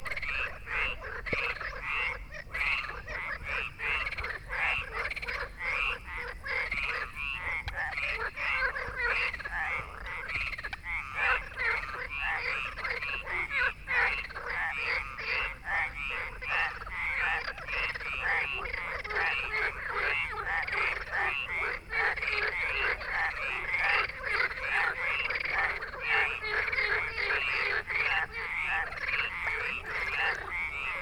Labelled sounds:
Iberian Green Frog (Pelophylax perezi)
- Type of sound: advertisement call
- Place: Istres, Bouches-du-Rhone, Provence-Alpes-Côte d'Azur, France
- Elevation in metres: 30
- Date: 2012-06-18 14:00
- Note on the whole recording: Identified by me as Pelophylax kl. grafi in that time (based on call only). h2n + internal mics